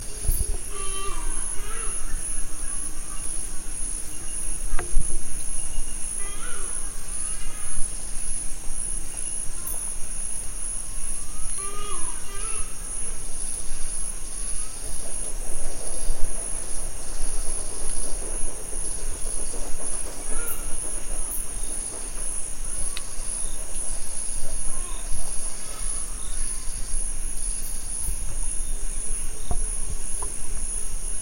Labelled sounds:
Yellow-casqued Hornbill (Ceratogymna elata)
- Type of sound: call
- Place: Parc National de la Forêt de Taï, Ivory Coast
- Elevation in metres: 130
- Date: 2014-06-07 16:00
- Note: A few birds feeding and calling on trees at the edge of the forest